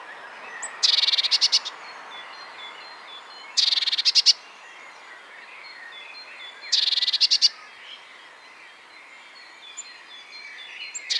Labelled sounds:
Eurasian Blue Tit (Cyanistes caeruleus)
- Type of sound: song
- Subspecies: caeruleus
- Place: Hermsdorf, Berlin, Germany
- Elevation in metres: 50
- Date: 2014-03-30 6:19
- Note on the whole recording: same bird as in XC190362, male giving another song variety (an agitated version similar to warning calls, probably as a rival had come near just before) and then returning to one of the varieties of song strophes given earlier in XC190362